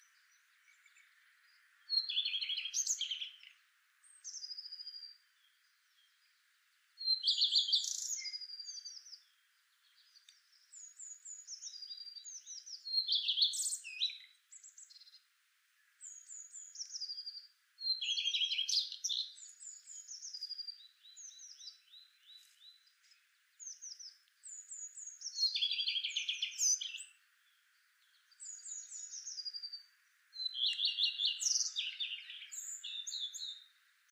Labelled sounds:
Common Redstart (Phoenicurus phoenicurus)
- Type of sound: song
- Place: Oder-Spree (near Storkow (Mark)), Brandenburg, Germany
- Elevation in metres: 40
- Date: 2021-04-28 05:49